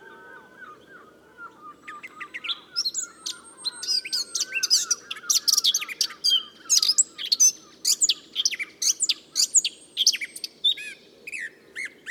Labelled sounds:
Eurasian Blackcap (Sylvia atricapilla)
- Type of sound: song